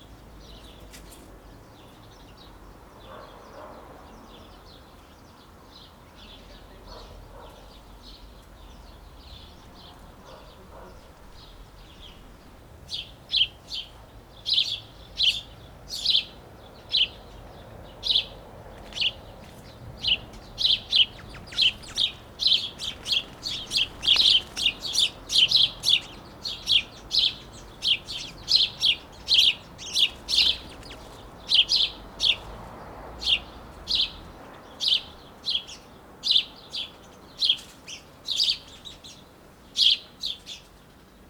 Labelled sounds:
House Sparrow (Passer domesticus)